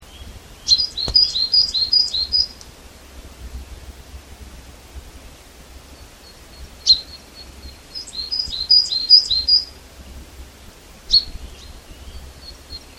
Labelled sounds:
Coal Tit (Periparus ater)
- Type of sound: song
- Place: Borovata gora, Strelcha, Pazardzhik Province, Bulgaria
- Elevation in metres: 480
- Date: 2015-03-23 15:43